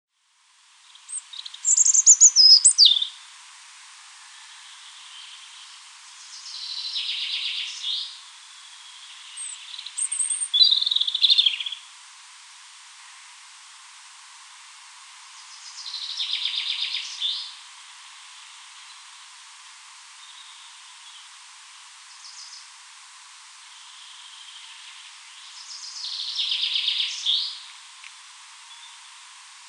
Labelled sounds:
European Robin (Erithacus rubecula)
- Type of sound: song
- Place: Leenderbos, Netherlands
- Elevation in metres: 0
- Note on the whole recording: from:"Zangvogels in het Leenderbos", 2002, Rombout de Wijs